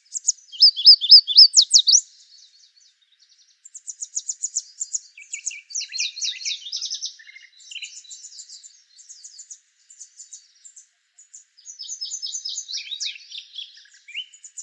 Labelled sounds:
American Yellow Warbler (Setophaga aestiva)